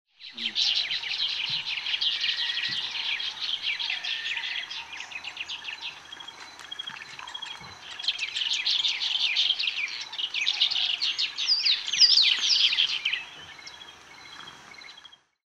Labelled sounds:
Green-capped Eremomela (Eremomela scotops)
- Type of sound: call
- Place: Jellis' Farm (Lazy J Ranch), Lusaka, Zambia
- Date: 2016-09-24 08:00
- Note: Scolding call